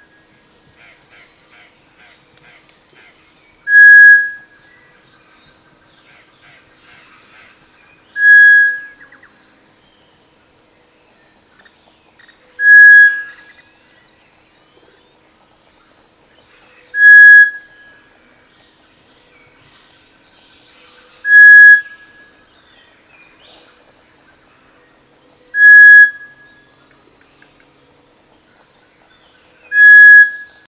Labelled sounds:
Cinereous Tinamou (Crypturellus cinereus)
- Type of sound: song